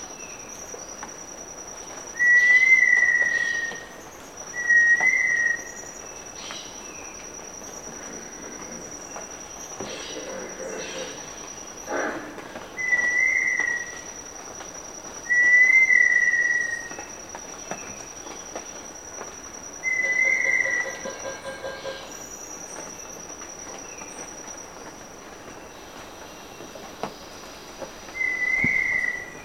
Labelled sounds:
Little Tinamou (Crypturellus soui)
- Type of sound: song